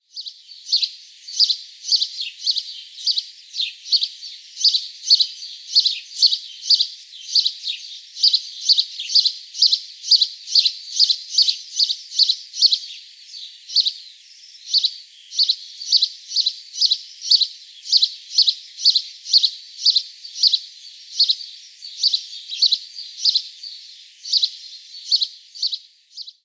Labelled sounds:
House Sparrow (Passer domesticus)
- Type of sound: song
- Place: Amberg-Sulzbach (near Ursensollen), Upper Palatinate, Bavaria, Germany
- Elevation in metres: 480
- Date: 2013-06-23 10:00
- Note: Habitat: tree and bushes in a small village Number of birds: small flock Recorder/Microphone: Olympus LS-11/Audio Technica ATR-6550 Editing: high-pass filter, normalization, fade-in, fade-out